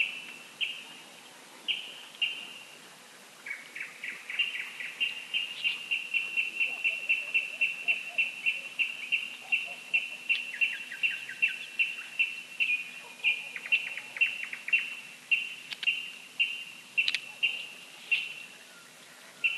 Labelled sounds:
Water Rail (Rallus aquaticus)
- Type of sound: song